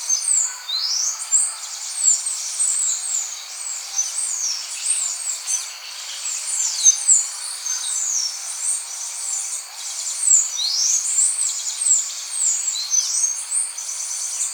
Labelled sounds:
Bananaquit (Coereba flaveola)
- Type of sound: song